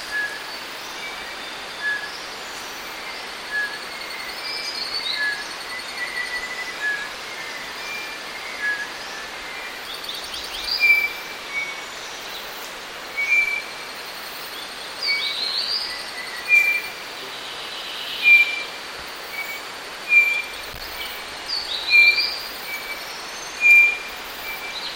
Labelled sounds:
Maroon-breasted Philentoma (Philentoma velata)